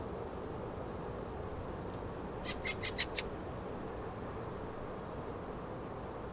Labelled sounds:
Fieldfare (Turdus pilaris)
- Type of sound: nocturnal flight call
- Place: Ireland (near Cork), Cork City, County Cork, Ireland
- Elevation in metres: 30
- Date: 2020-10-14 00:00